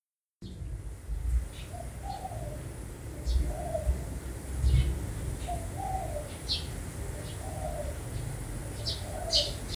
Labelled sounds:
Spotted Dove (Spilopelia chinensis)
- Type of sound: song
- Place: Stapok area of Batu Kawa, Bahagian Kuching, Sarawak, Malaysia
- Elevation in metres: 20
- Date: 2018-11-22 14:37